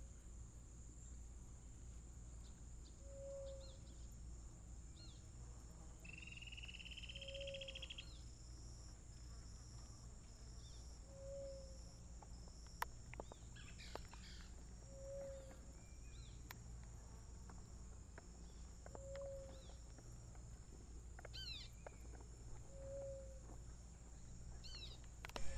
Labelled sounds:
Amazonian Streaked Antwren (Myrmotherula multostriata)